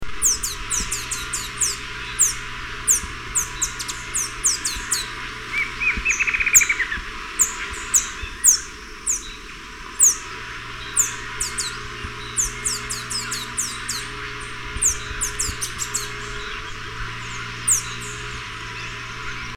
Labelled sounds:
Green-headed Tanager (Tangara seledon)
- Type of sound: call
- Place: Ibirapitanga, Ibirapitanga, Bahia, Brazil
- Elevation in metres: 110
- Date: 2015-10-30 07:30